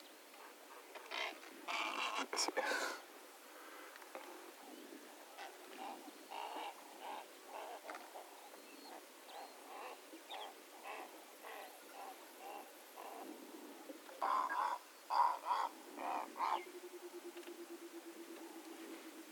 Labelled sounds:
Black-headed Heron (Ardea melanocephala)
- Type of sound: flight call
- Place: Babati, Manyara Region, Tanzania
- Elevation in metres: 1200
- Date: 2018-06-14 11:00